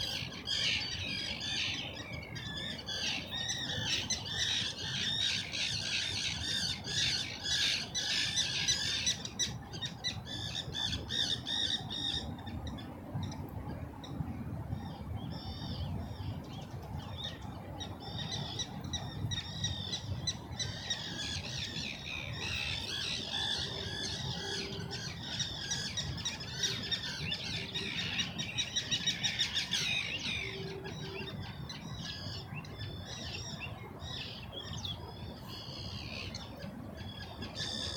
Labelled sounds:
Common Tern (Sterna hirundo)